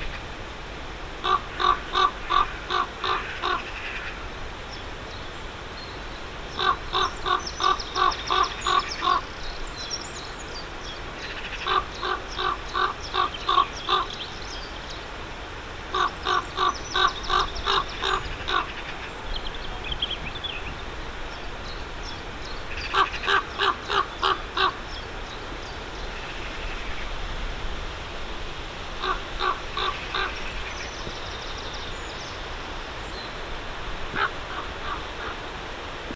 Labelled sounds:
Northern Raven (Corvus corax)
- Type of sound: call